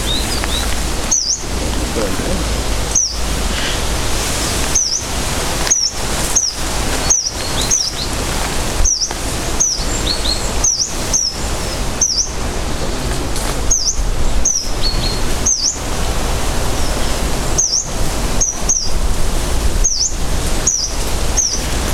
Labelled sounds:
Yellow-browed Warbler (Phylloscopus inornatus)
- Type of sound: call